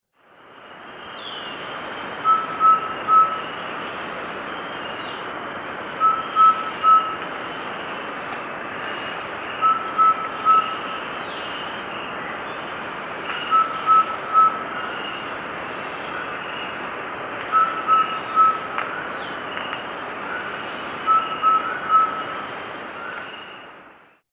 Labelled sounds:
Subtropical Pygmy Owl (Glaucidium parkeri)
- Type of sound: song
- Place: Napo: Volcán Sumaco, Ecuador
- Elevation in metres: 1700